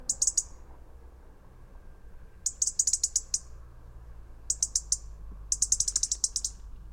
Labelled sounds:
European Robin (Erithacus rubecula)
- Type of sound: call
- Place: Martigny-le-Comte, Saône-et-Loire, Bourgogne Franche-Comté, France
- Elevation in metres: 340
- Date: 2016-10-06 19:30